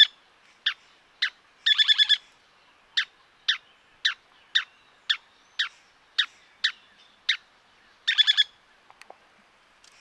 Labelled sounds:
Blackish-headed Spinetail (Synallaxis tithys)
- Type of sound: call